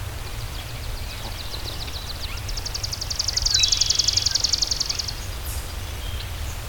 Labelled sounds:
Swamp Sparrow (Melospiza georgiana)
- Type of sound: song
- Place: Michigan, Metro Beach Metropark, United States
- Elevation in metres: 175
- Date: 2005-05-30